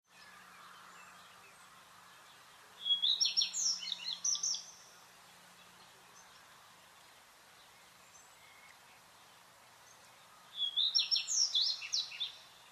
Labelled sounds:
Common Redstart (Phoenicurus phoenicurus)
- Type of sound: song
- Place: Handschuhsheimer Feld, (near Heidelberg), Baden-Württemberg, Germany
- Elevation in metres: 110
- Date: 2019-05-22 17:24